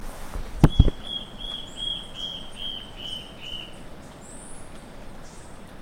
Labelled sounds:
Black-faced Antbird (Myrmoborus myotherinus)
- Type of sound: song
- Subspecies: elegans
- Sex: male
- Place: Reserva Maycu, East of Río Nangaritza, Via Nuevo Paraiso. Across bridge from Yankuam Lodge. Zamora Chinchipe, Ecuador
- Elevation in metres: 950
- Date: 2020-01-31 06:48